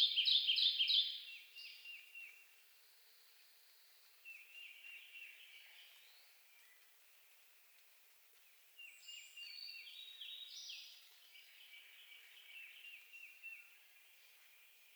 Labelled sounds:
Kentucky Warbler (Geothlypis formosa)
- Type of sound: song